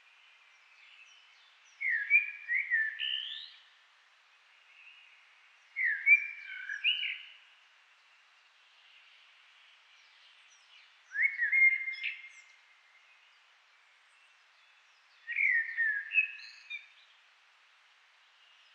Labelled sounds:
Common Blackbird (Turdus merula)
- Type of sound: song